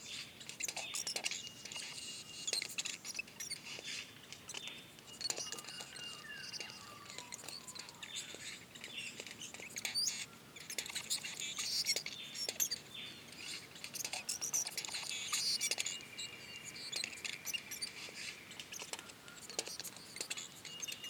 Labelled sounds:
Regent Bowerbird (Sericulus chrysocephalus)